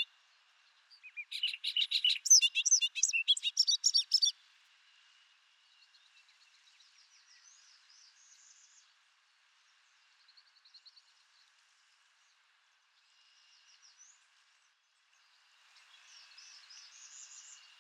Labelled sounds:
Bobolink (Dolichonyx oryzivorus)
- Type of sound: song